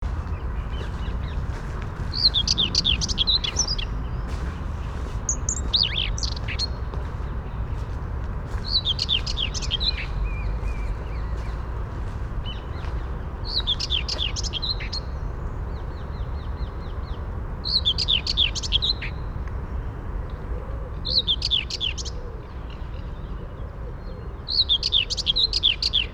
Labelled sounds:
Common Whitethroat (Curruca communis)
- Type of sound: song
- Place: Paris, Paris, Île-de-France, France
- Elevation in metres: 50
- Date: 2013-06-14 09:00
- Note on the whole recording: Ambiant Paris